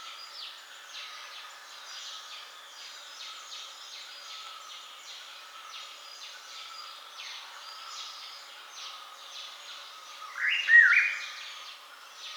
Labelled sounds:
Silver-eared Laughingthrush (Trochalopteron melanostigma)
- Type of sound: song